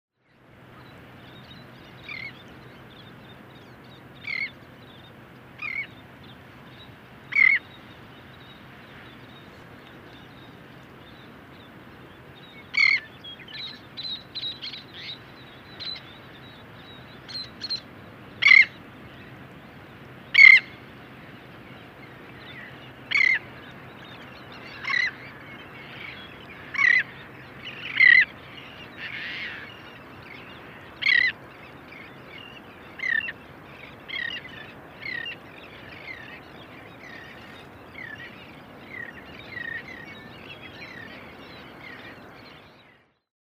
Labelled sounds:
Royal Tern (Thalasseus maximus)
- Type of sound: flight call
- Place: Tijuana Slough NWR, trail from south end of 5th street, Imperial Beach, California, United States
- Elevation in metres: 0
- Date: 2015-04-21 08:44
- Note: carrying fish